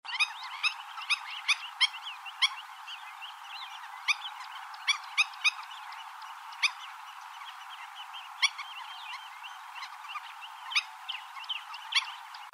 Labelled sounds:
Black-winged Stilt (Himantopus himantopus)
- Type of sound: call
- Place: Tambon Khlong Tamru, Amphoe Mueang Chon Buri, Chang Wat Chon Buri, Thailand
- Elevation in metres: 0
- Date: 2018-02-09 08:00